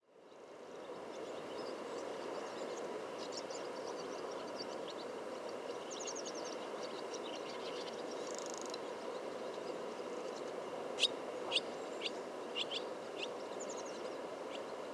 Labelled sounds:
Barn Swallow (Hirundo rustica)
- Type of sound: call, flight call
- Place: Landsort, Nynäshamn Municipality, Stockholms län, Sweden
- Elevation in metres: 10
- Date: 2023-08-23 06:30